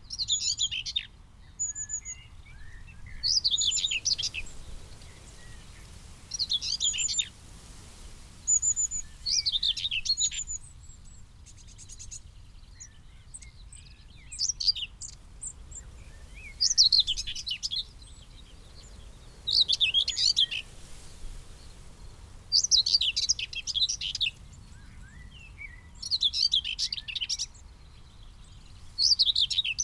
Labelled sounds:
Common Whitethroat (Curruca communis)
- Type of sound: song